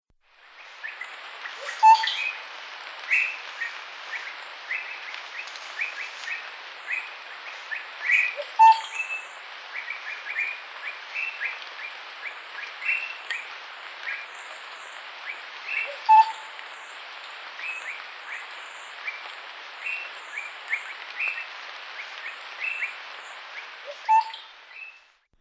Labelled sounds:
Russet-backed Oropendola (Psarocolius angustifrons)
- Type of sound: call, song, calls
- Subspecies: atrocastaneus
- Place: Pichincha: Mindo area, Ecuador
- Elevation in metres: 1400